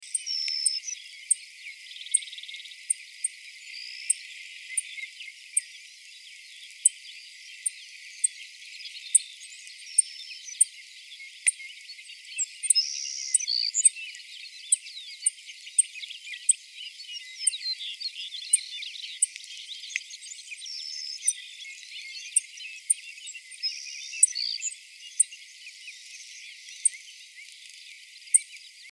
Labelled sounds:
Savannah Sparrow (Passerculus sandwichensis)
- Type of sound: call
- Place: Kidder County, North Dakota, United States
- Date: 2007-06-15 09:30